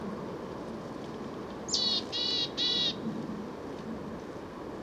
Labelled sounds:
Willow Tit (Poecile montanus)
- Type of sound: alarm call, call
- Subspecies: kleinschmidti
- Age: adult
- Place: Loch Ken, Dumfries and Galloway, Scotland, United Kingdom
- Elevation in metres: 60
- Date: 2024-03-04 14:27
- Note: Single tchay-tchay-tchay from a resident pair